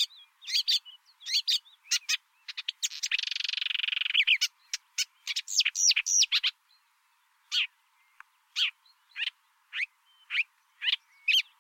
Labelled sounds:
Marsh Warbler (Acrocephalus palustris)
- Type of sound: song